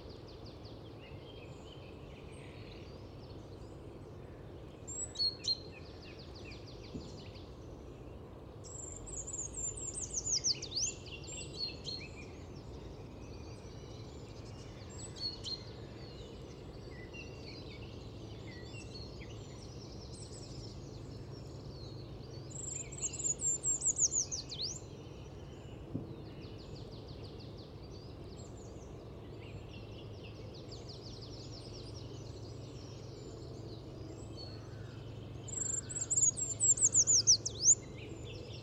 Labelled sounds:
Eurasian Treecreeper (Certhia familiaris)
- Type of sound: song